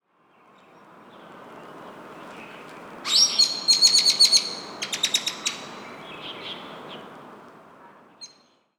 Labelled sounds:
Chinese Blackbird (Turdus mandarinus)
- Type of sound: call
- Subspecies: mandarinus
- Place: Tianlin Community, Shanghai, China
- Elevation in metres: 10
- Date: 2023-03-23 14:09